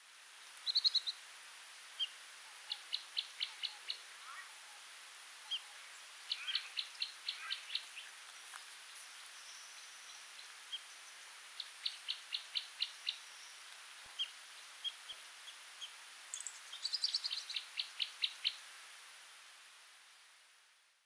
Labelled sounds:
Senegal Eremomela (Eremomela pusilla)
- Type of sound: call
- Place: Forêt de Sangako, Toubacouta, Senegal
- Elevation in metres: 20
- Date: 2017-06-19 07:45